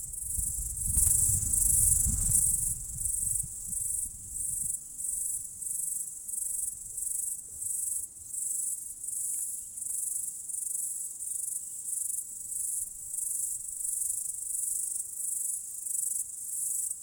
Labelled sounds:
Calabrian Green Bush-cricket (Tettigonia silana)
- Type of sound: calling song
- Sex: male
- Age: adult
- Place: (Basilicata) Lago Ampolina, Italy
- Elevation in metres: 1315
- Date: 2010-06-18 18:40